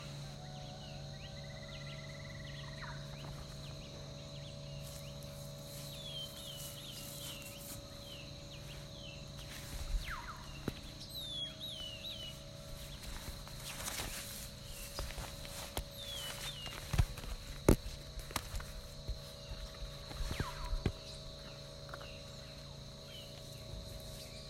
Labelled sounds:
Chestnut-crowned Becard (Pachyramphus castaneus)
- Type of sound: song
- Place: Leticia, Amazonas Department, Colombia
- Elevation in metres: 70
- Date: 2018-08-08 07:00